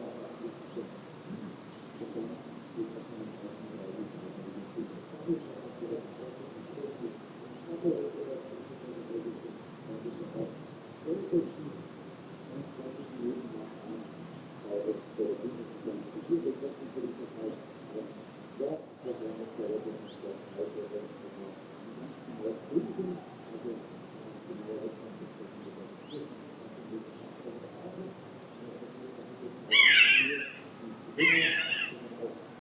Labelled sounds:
Common Buzzard (Buteo buteo)
- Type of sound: begging call